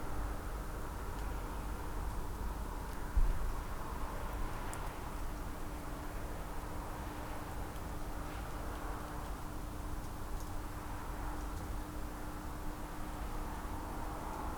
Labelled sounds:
Tawny Owl (Strix aluco)
- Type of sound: call